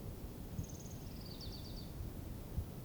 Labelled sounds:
Dark-eyed Junco (Junco hyemalis)
- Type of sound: song
- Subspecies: oreganus
- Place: Hidden Lake Trail, GNP, Flathead County, Montana, United States
- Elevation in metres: 1200
- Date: 2016-06-18 15:35